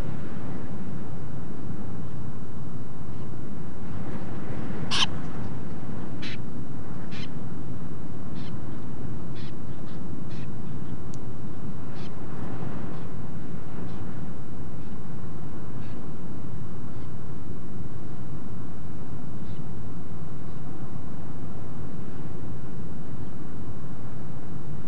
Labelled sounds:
Common Snipe (Gallinago gallinago)
- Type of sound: nocturnal flight call